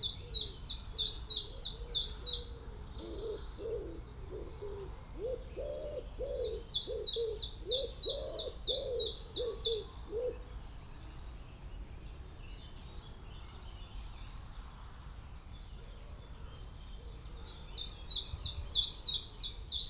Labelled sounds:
Common Chiffchaff (Phylloscopus collybita)
- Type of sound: song